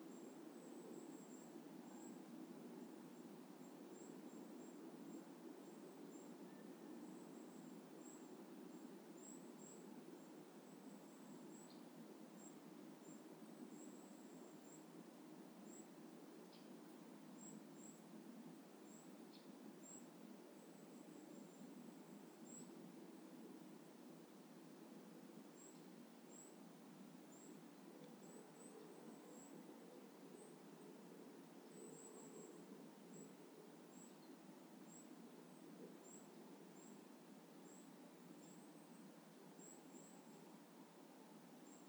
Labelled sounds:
Goldcrest (Regulus regulus)
- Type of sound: call